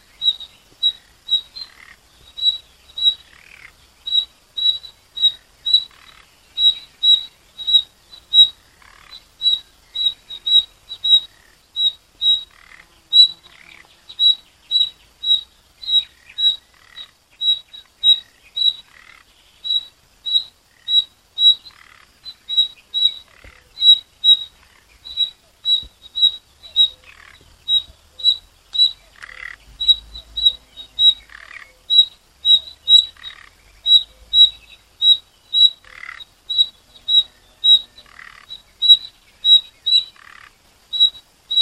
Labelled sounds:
Common Nightingale (Luscinia megarhynchos)
- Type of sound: call